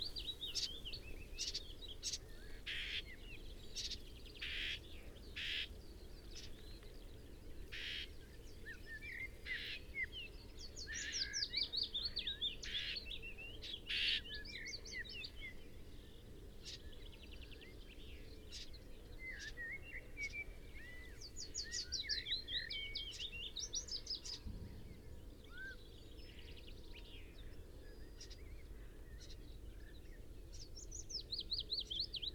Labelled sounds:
Common Whitethroat (Curruca communis)
- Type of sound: call
- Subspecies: communis
- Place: Ryedale District, (near Helperthorpe), North Yorkshire, England, United Kingdom
- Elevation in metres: 80
- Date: 2019-05-30 05:50